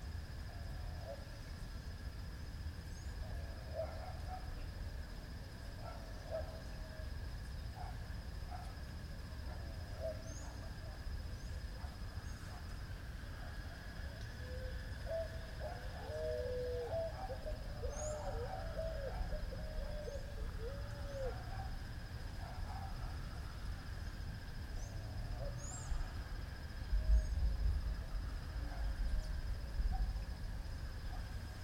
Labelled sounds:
Picazuro Pigeon (Patagioenas picazuro)
- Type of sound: song